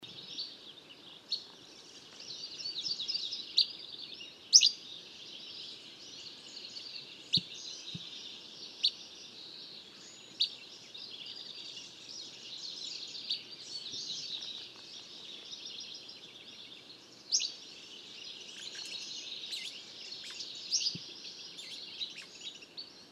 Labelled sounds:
Hammond's Flycatcher (Empidonax hammondii)
- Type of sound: call
- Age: adult
- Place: Lower Penstemon CG, South Hills, Idaho, United States
- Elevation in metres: 2000
- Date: 2018-06-13 05:31
- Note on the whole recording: up to three birds calling, with complex interactions 1-4 m up in an aspen-conifer grove; low chase by two with soft, complex notes after 0:57, including bill snaps and audible wings; interesting Pip Peer (hybrid of terminology used by Pieplow) after 1:06; a few snappy Tsee-burrts; interesting sort of Pit Burrt after 0:28 comes after apparent soft vocal interaction 0:18 to 0:28